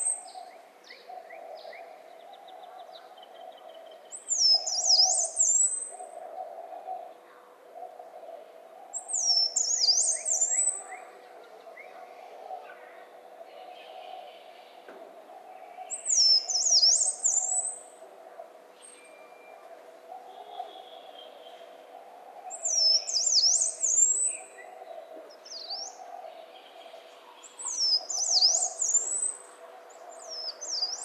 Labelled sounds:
Yellow-browed Warbler (Phylloscopus inornatus)